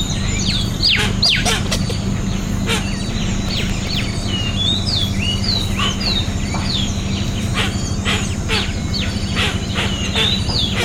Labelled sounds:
Hoatzin (Opisthocomus hoazin)